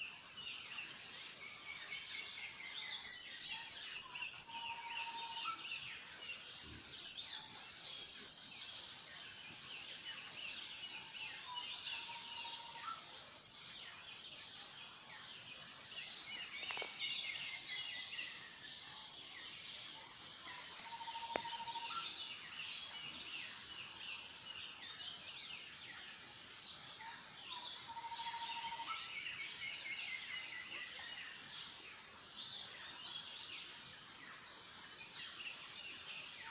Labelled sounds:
Rufous-tailed Hummingbird (Amazilia tzacatl)
- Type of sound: song